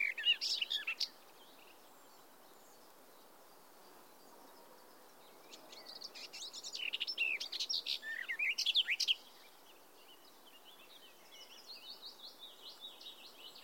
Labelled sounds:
Garden Warbler (Sylvia borin)
- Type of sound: song